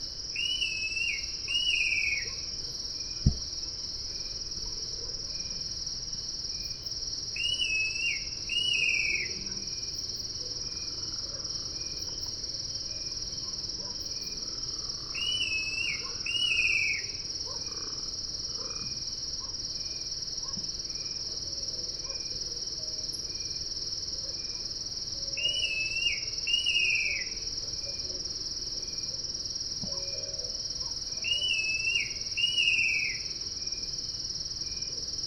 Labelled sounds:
Montane Nightjar (Caprimulgus poliocephalus)
- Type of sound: song